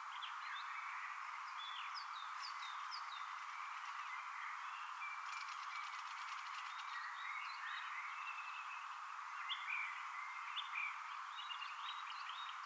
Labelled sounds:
Mistle Thrush (Turdus viscivorus)